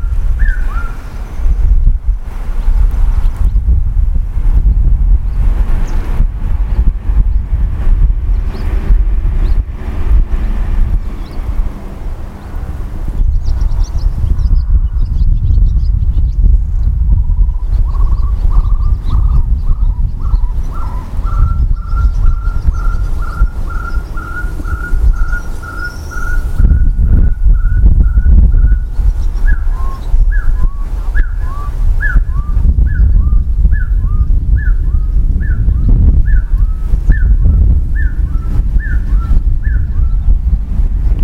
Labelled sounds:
Taiwan Partridge (Arborophila crudigularis)
- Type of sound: song